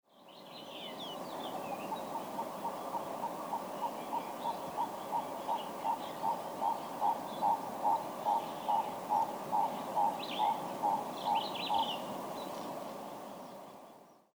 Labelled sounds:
Purple-crested Turaco (Gallirex porphyreolophus)
- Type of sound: song
- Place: Umlalazi NR, Mtunzini, KwaZulu-Natal, South Africa
- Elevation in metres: 20
- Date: 2016-04-10 08:30
- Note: Distant. Coastal forest